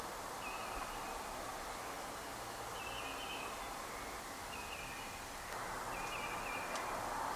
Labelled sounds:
Common Greenshank (Tringa nebularia)
- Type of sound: nocturnal flight call
- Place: Sainte-Foy-d'Aigrefeuille, Haute-Garonne, Occitanie, France
- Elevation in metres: 170
- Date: 2019-05-07 22:00